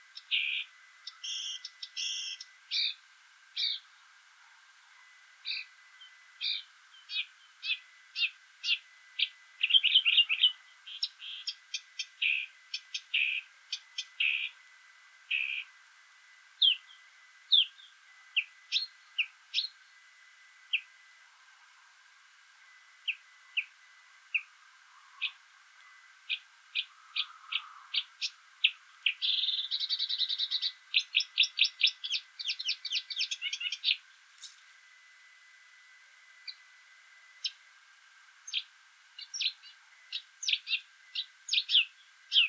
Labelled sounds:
Marsh Warbler (Acrocephalus palustris)
- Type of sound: song